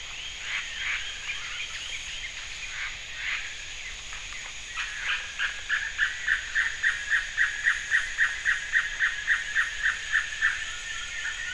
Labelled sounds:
Bamboo Foliage-gleaner (Anabazenops dorsalis)
- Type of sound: song
- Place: Rio Cristalino Jungle Lodge, Mato Grosso, Brazil
- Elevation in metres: 200
- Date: 2005-07-22 09:00
- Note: ID certainty 100%. (Archiv. tape 373 side A track 11 seq. A)